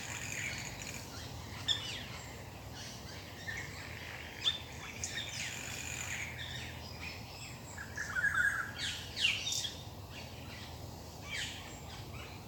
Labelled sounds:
Australasian Figbird (Sphecotheres vieilloti)